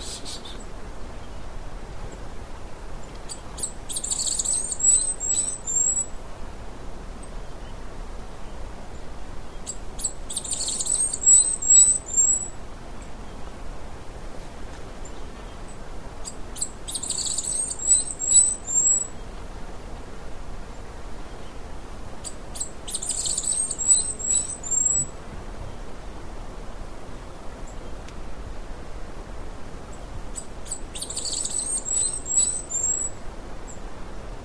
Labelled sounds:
Masked Flowerpiercer (Diglossa cyanea)
- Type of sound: song